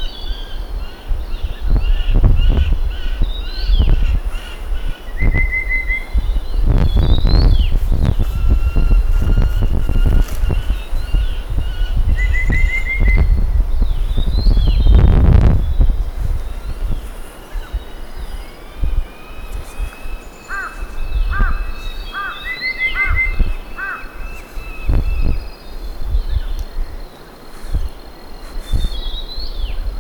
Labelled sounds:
Peregrine Falcon (Falco peregrinus)
- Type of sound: call